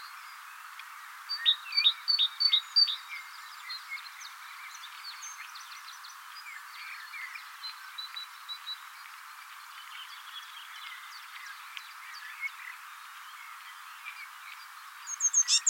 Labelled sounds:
Great Tit (Parus major)
- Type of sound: song